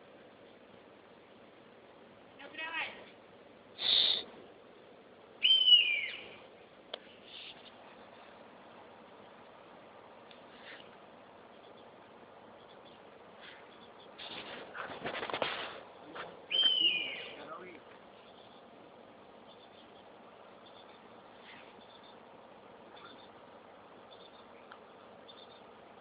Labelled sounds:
Grey-lined Hawk (Buteo nitidus)
- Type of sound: call